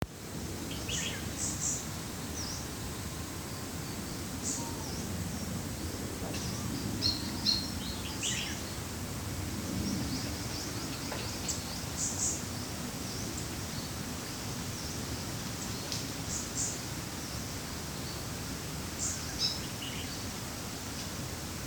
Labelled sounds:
Red-whiskered Bulbul (Pycnonotus jocosus)
- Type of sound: song
- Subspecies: pattani
- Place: Tambon Sai Ma, Amphoe Mueang Nonthaburi, Chang Wat Nonthaburi, Thailand
- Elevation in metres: 10
- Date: 2018-02-06 14:30